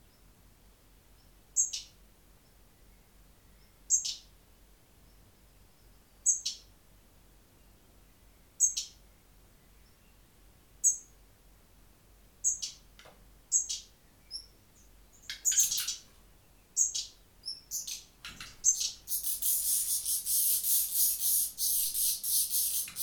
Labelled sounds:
Black Redstart (Phoenicurus ochruros)